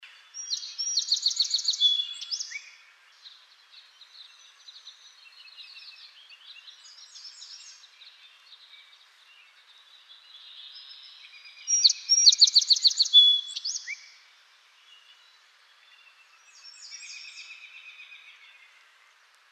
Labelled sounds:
Song Sparrow (Melospiza melodia)
- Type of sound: song
- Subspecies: inexspectata
- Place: Fish Creek, near Hyder, Alaska, United States
- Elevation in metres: 40
- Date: 2014-06-24 09:24
- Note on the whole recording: Individual No 2 recorded in this area; subspecies that used by Gibson & Kessel 1997